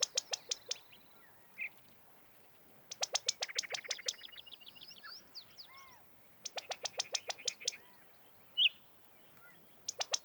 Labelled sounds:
California Quail (Callipepla californica)